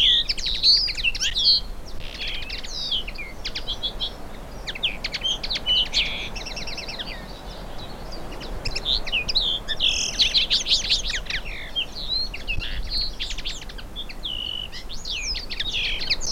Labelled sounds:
Common Linnet (Linaria cannabina)